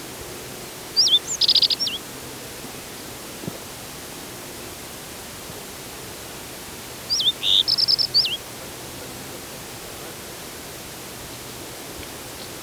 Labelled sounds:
Radde's Accentor (Prunella ocularis)
- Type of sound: song